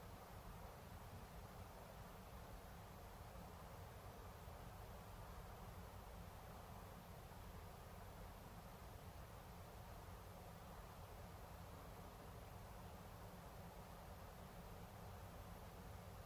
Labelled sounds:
Tawny Owl (Strix aluco)
- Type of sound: song